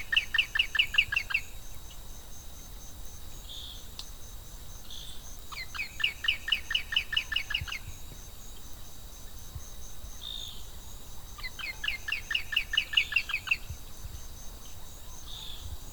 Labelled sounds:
Dusky Antbird (Cercomacroides tyrannina)
- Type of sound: subsong